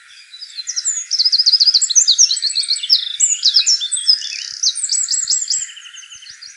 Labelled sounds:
Eurasian Wren (Troglodytes troglodytes)
- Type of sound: song
- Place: Münster, Münster, North Rhine-Westphalia, Germany
- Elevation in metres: 50
- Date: 2013-05-05 07:30